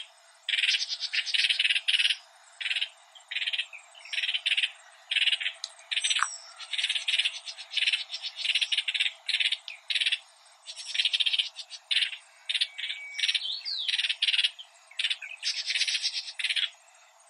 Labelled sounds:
Light-vented Bulbul (Pycnonotus sinensis)